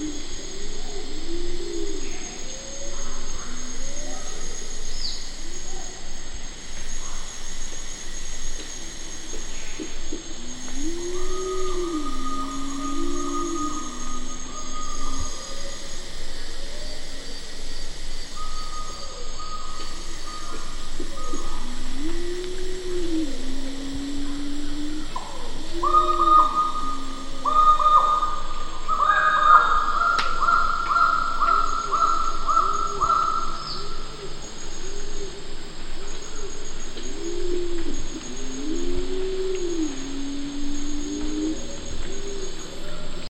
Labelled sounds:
Purple-tailed Imperial Pigeon (Ducula rufigaster)
- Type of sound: song